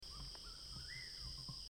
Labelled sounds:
Pauraque (Nyctidromus albicollis)
- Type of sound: song
- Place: Rancho Tierra Colorada, Mexico
- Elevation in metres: 800
- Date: 2021-11-10 20:00